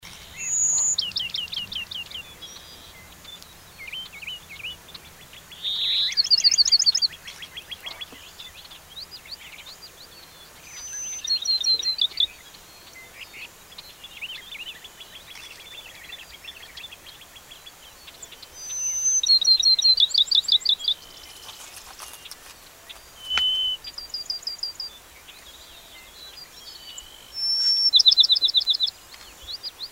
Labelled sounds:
Bachman's Sparrow (Peucaea aestivalis)
- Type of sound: song
- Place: Kissimmee Prairie Preserve, Okeechobee, Florida, United States
- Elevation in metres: 20
- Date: 2013-04-13 08:30
- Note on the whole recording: Bird singing in stunted palms